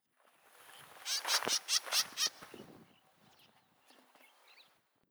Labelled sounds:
Ashy Woodswallow (Artamus fuscus)
- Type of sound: call
- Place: That Luang Tai, Vientiane Prefecture, Laos
- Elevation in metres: 170
- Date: 2020-04-15 09:30
- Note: short call burst after taking of from perch on wire